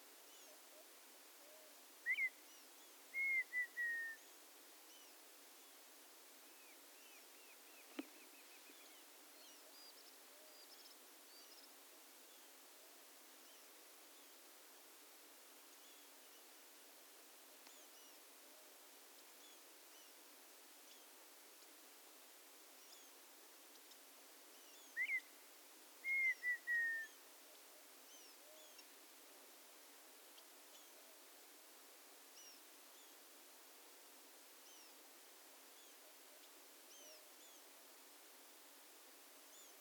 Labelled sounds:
Red-winged Tinamou (Rhynchotus rufescens)
- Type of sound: song